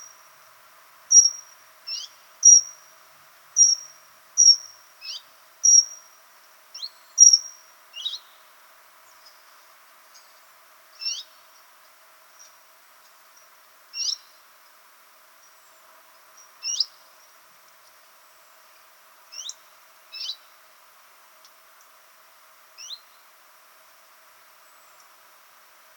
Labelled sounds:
Common Chiffchaff (Phylloscopus collybita)
- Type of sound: call